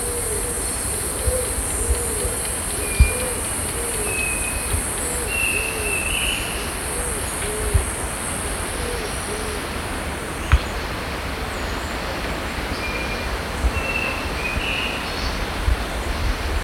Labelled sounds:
Brush Cuckoo (Cacomantis variolosus)
- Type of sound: song